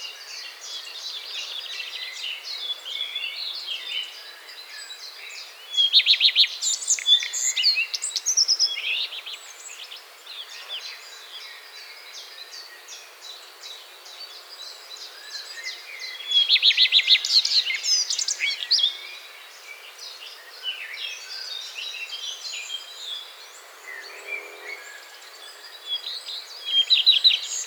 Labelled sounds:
Common Redstart (Phoenicurus phoenicurus)
- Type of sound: song